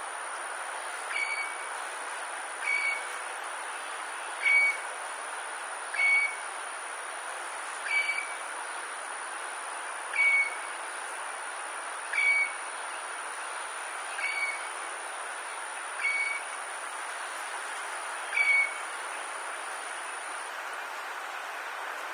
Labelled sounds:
Loggerhead Shrike (Lanius ludovicianus)